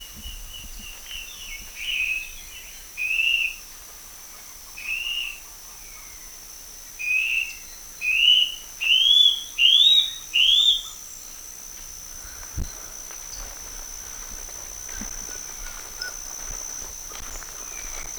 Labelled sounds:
Zimmer's Flatbill (Tolmomyias assimilis)
- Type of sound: song
- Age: adult
- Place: Pachicutza (near Pincho), Yantzaza, Zamora Chinchipe, Ecuador
- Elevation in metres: 1000
- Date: 2023-08-20 06:30
- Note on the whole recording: Recordings of an adult bird from stunted forest along a gold mining track (location coordinates are precise, elevation around 1000 m). I've recorded this song before at Yankuam, in a similar nutrient-poor soil forest, back in 2010, and finally, I was able to reconnect with this 'mystery' taxon and got recordings of song, excitement calls, and trill call. For sure visually much like a Zimmer's (Yellow-margined) Flatbill type, but song and calls very different from Ecuador's lowland race obscuriceps. Vocalizations approach subspecies clarus from C Peru better. No doubt this is a new taxon to Ecuador, and perhaps with further work on Tolmomyias assimilis-complex, even split worthy